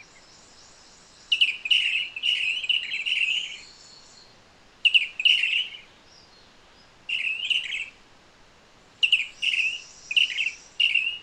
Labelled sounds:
Black-and-yellow Grosbeak (Mycerobas icterioides)